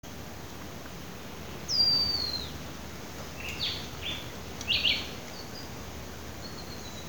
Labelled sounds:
Greenish Elaenia (Myiopagis viridicata)
- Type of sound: call
- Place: El Bight, Guanaja, Bay Islands, Honduras
- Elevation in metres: 30
- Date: 2017-02-18 09:00